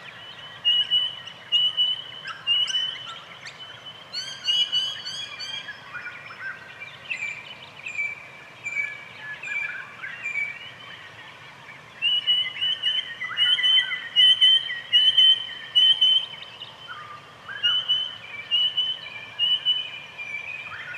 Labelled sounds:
Noisy Miner (Manorina melanocephala)
- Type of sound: dawn song